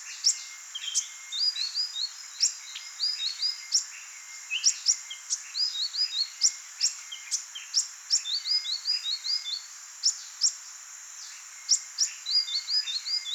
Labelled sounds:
Van Hasselt's Sunbird (Leptocoma brasiliana)
- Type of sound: song